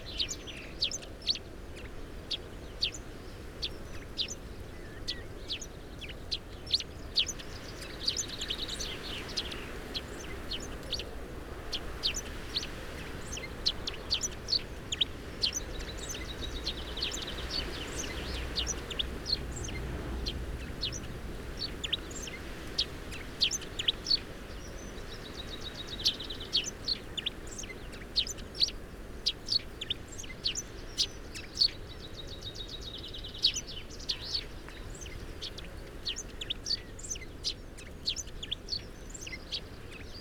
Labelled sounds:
Eurasian Tree Sparrow (Passer montanus)
- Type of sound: call